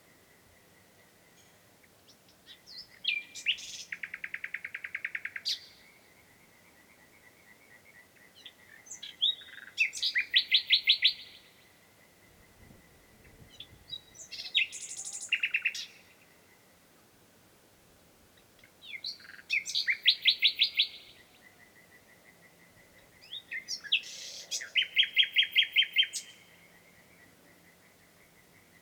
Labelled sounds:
Common Nightingale (Luscinia megarhynchos)
- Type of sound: song